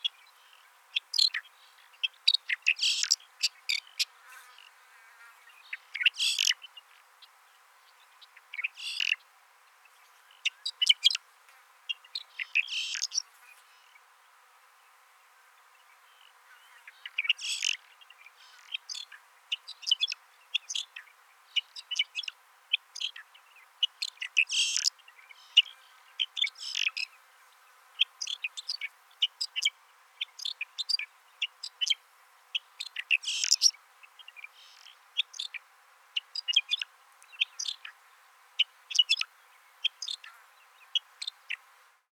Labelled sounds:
Brown Songlark (Cincloramphus cruralis)
- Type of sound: song